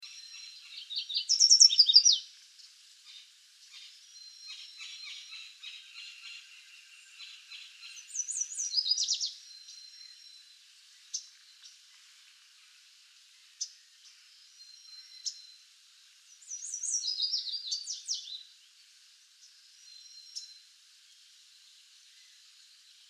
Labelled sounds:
American Yellow Warbler (Setophaga aestiva)
- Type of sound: song
- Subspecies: sonorana
- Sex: male
- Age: adult
- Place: San Bernardino National Wildlife Refuge, Cochise County, Arizona, United States
- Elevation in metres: 1100
- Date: 2020-03-15 08:19
- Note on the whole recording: from the crown of a tall cottonwood; recently-arrived migratory breeder